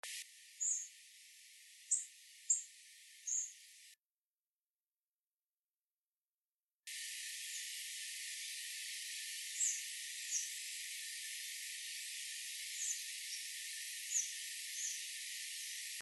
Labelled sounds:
Hawfinch (Coccothraustes coccothraustes)
- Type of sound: call
- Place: Augsburg, Siebenbrunn-Süd north, Germany
- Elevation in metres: 500
- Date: 2017-10-16 08:00